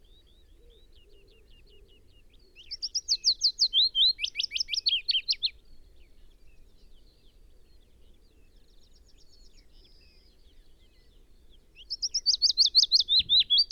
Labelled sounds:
Willow Warbler (Phylloscopus trochilus)
- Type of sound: song
- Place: Ryedale District (near West Lutton), North Yorkshire, England, United Kingdom
- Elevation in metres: 100
- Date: 2015-05-15 06:25